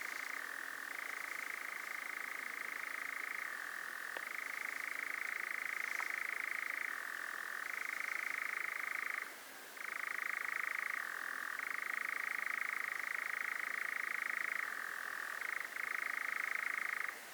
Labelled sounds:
European Nightjar (Caprimulgus europaeus)
- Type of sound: song